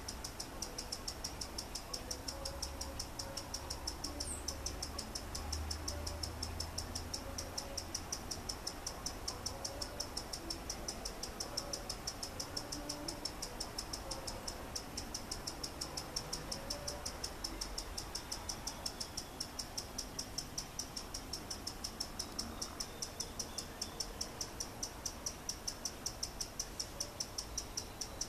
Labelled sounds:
White-throated Hummingbird (Leucochloris albicollis)
- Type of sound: alarm call, call
- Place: Getúlio Vargas, Getúlio Vargas, Rio Grande do Sul, Brazil
- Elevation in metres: 700
- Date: 2014-05-03 18:02
- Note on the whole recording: Incessantemente clamando pelo seu território! Notem que há pouquíssimas pausas entre as vocais. Endlessly claiming its territory! You can notice that are almost no pauses between the vocals